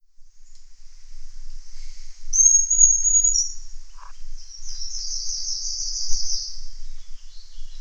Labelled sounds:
Bronze-olive Pygmy Tyrant (Pseudotriccus pelzelni)
- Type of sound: call
- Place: San Isidro lodge, Napo, Ecuador
- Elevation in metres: 2200
- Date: 2011-06-11 10:00